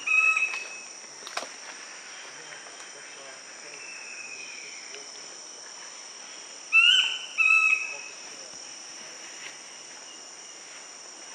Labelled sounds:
Blue-black Kingfisher (Todiramphus nigrocyaneus)
- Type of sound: song